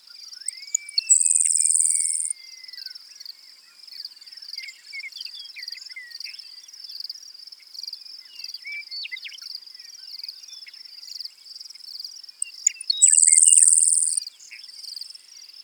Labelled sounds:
Grasshopper Sparrow (Ammodramus savannarum)
- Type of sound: song